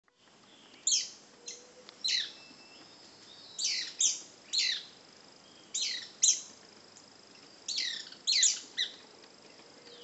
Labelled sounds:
White-bearded Manakin (Manacus manacus)
- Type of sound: call
- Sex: female, male
- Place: Puerto Salgar, Cundinamarca, Colombia
- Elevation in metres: 240
- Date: 2015-07-23 08:00